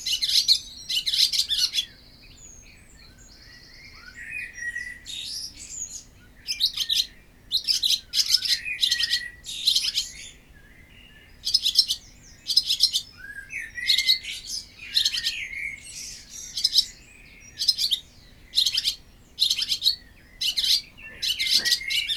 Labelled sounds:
Barn Swallow (Hirundo rustica)
- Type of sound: song